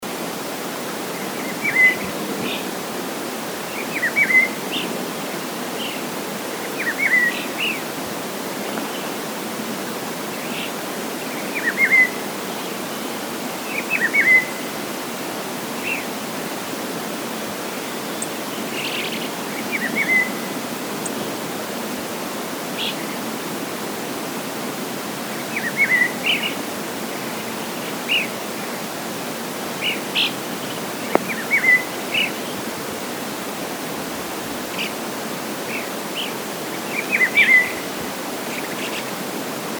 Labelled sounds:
Rufous-browed Peppershrike (Cyclarhis gujanensis)
- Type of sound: song
- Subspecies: dorsalis
- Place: Cochabamba: 1.9 km NW Liriuni, Bolivia
- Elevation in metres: 3390
- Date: 2023-01-29 10:35